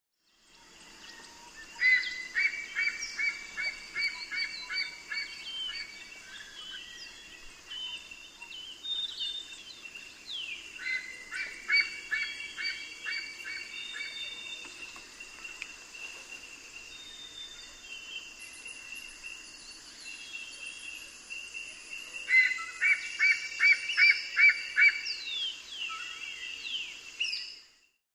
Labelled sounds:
Brown-cheeked Hornbill (Bycanistes cylindricus)
- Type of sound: call
- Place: Kakum National Park, Ghana
- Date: 2022-03-22 07:00